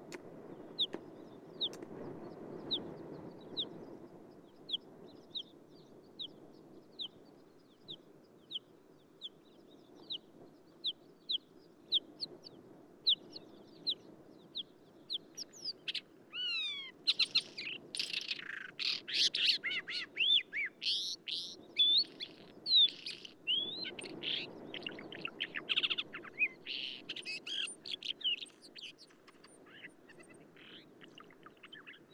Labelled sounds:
Isabelline Wheatear (Oenanthe isabellina)